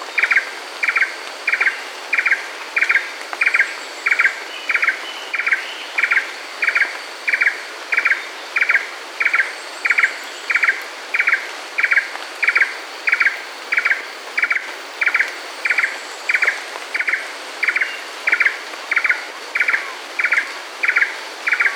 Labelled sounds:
Blue-eared Barbet (Psilopogon duvaucelii)
- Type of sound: song